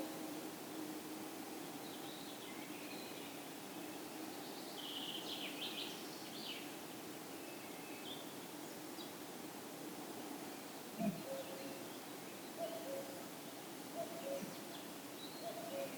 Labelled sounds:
Common Cuckoo (Cuculus canorus)
- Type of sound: song